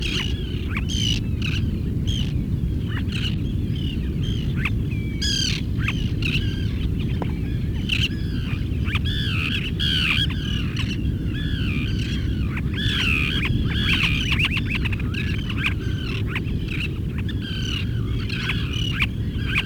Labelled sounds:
Semipalmated Plover (Charadrius semipalmatus)
- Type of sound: call
- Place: Chatham, Barnstable County, Massachusetts, United States
- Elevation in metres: 0
- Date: 2001-08-16